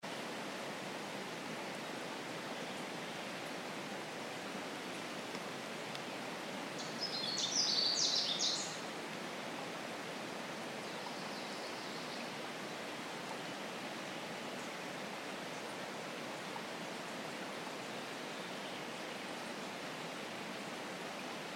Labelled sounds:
Canada Warbler (Cardellina canadensis)
- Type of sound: song
- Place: Richford, Tioga County, New York, United States
- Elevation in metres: 550
- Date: 2020-05-30 08:00